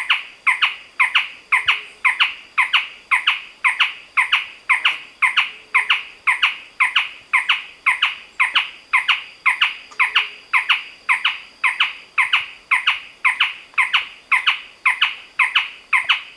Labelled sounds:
Long-tailed Tapaculo (Scytalopus micropterus)
- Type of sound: song